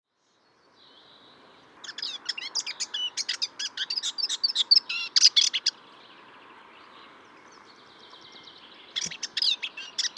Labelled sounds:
Eastern Subalpine Warbler (Curruca cantillans)
- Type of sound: song
- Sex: male
- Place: Södra lunden, Ottenby, Sweden
- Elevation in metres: 0
- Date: 2019-05-23 20:23
- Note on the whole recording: Responded immediately on placyback of Sylvia inornata